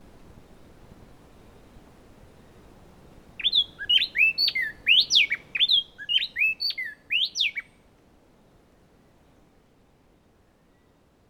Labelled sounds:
Grey-breasted Wood Wren (Henicorhina leucophrys)
- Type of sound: ? song
- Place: Panama
- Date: 2009-08-21